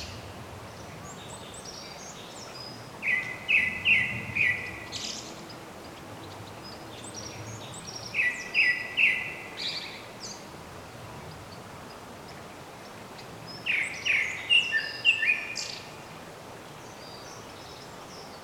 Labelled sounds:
Grey-backed Thrush (Turdus hortulorum)
- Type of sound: song